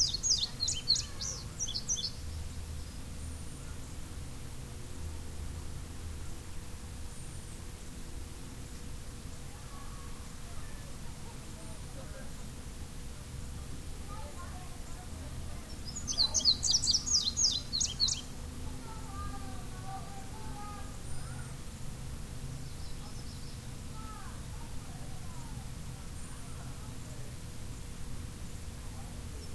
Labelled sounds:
Indigo Bunting (Passerina cyanea)
- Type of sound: song